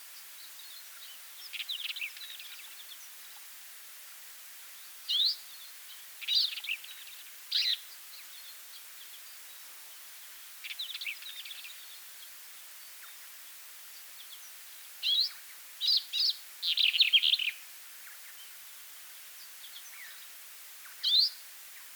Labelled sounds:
Pied Wheatear (Oenanthe pleschanka)
- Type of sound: song